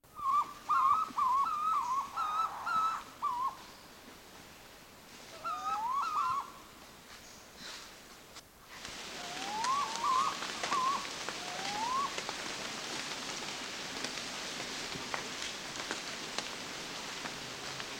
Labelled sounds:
Purple-throated Fruitcrow (Querula purpurata)